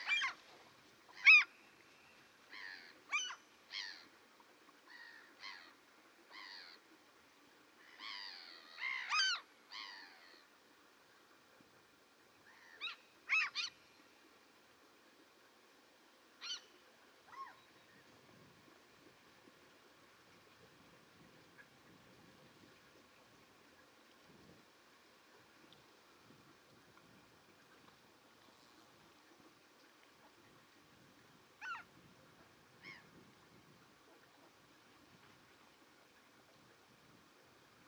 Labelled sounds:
Common Gull (Larus canus)
- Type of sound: flight call
- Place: Tähtvere Parish, Tartu maakond, Estonia
- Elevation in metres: 30
- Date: 2020-07-06 21:00